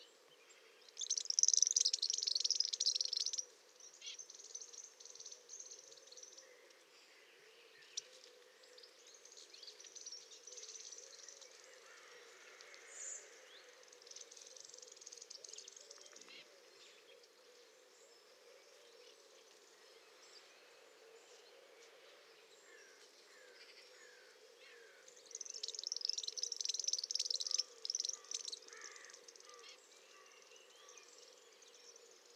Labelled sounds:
Common Grasshopper Warbler (Locustella naevia)
- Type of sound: "pik" calls, alarm call, call, subsong, various calls
- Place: Gif-sur-Yvette, Essonne, Île-de-France, France
- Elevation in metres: 70
- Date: 2020-07-26 06:00